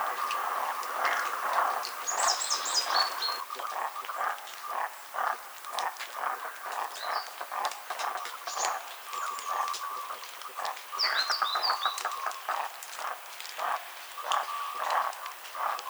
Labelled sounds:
Common Merganser (Mergus merganser)